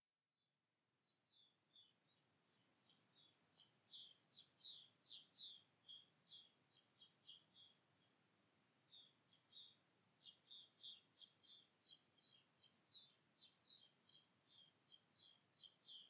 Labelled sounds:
Grey-crowned Rosy Finch (Leucosticte tephrocotis)
- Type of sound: call
- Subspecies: tephrocotis
- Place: Yukon, Unorganized, Yukon, Yukon Territory, Canada
- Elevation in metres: 1800
- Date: 2018-06-04 07:15